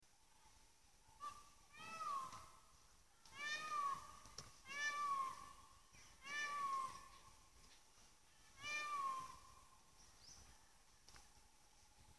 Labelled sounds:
Indian Peafowl (Pavo cristatus)
- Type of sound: call
- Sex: male
- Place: Supkhar reserve forest, Balaghat, Madhya Pradesh, India
- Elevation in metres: 750
- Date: 2015-02-25 07:30